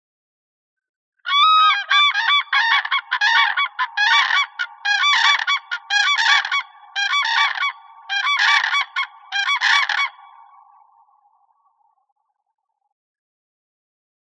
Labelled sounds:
Common Crane (Grus grus)
- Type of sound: song
- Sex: female, male
- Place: Utrata, Middle Vistula River, Poland
- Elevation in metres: 80
- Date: 2019-03-02 17:30